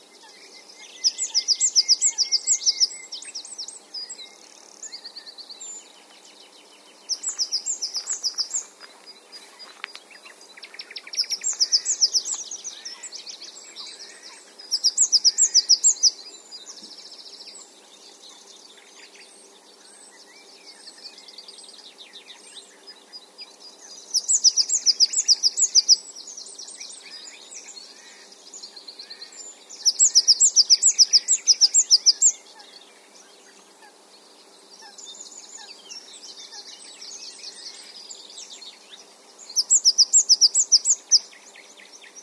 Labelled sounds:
Great Tit (Parus major)
- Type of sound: song